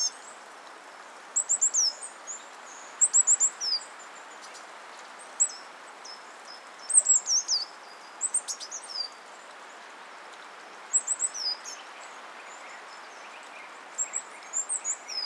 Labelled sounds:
Coal Tit (Periparus ater)
- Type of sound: call